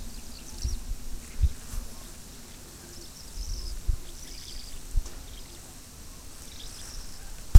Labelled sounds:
Calandra Lark (Melanocorypha calandra)
- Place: Campo de Daroca (near Gallocanta), Zaragoza, Aragón, Spain
- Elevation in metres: 1000
- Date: 2022-12-02 10:30